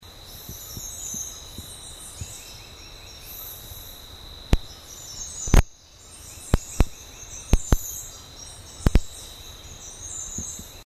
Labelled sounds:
Grey-throated Warbler (Myiothlypis cinereicollis)
- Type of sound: song
- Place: quebrada la Tambora, Predio Los Andes, Vereda Honduras, Municipio de Rionegro, Santander, Colombia
- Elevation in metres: 1500
- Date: 2007-05-11 08:30